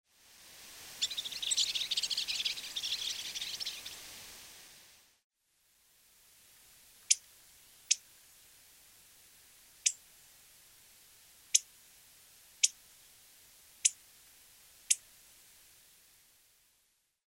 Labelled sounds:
Black-crested Finch (Lophospingus pusillus)
- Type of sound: alarm call, call, complex of calls (birds in flock) & alarm call
- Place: Argentina San Jose de las Salinas (Retumbadero), Cordoba, Argentina
- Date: 2007-06-03